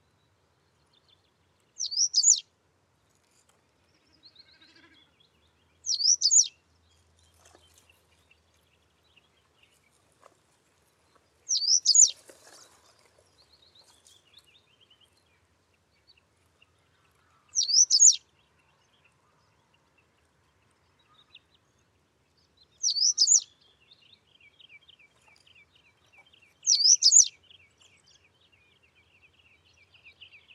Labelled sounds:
Citrine Wagtail (Motacilla citreola)
- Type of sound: song